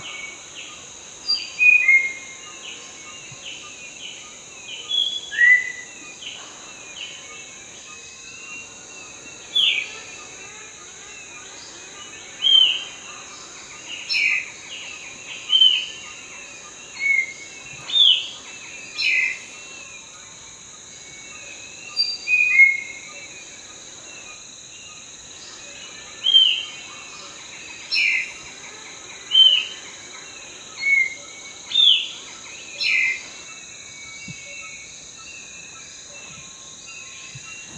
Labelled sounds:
Brown-chested Alethe (Chamaetylas poliocephala)
- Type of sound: call